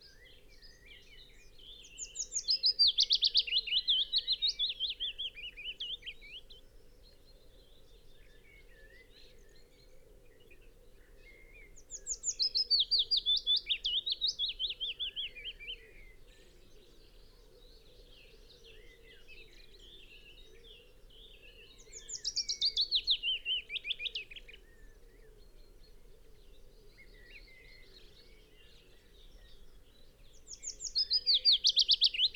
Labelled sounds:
Willow Warbler (Phylloscopus trochilus)
- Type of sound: song